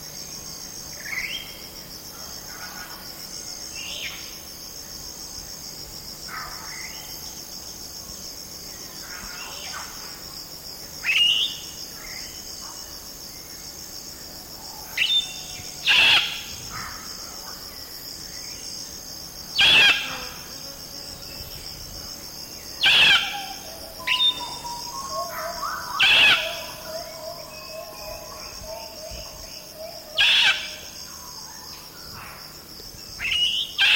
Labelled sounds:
Golden Myna (Mino anais)
- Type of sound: song